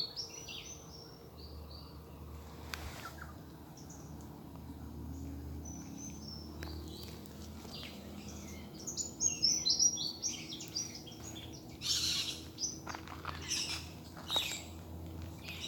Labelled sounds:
Arafura Fantail (Rhipidura dryas)
- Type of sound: song